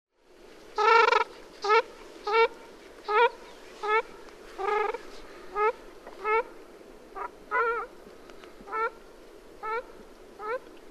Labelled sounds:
Ruddy Shelduck (Tadorna ferruginea)
- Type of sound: call
- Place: Zheltorangy, Kazakhstan
- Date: 2023-05-25 14:00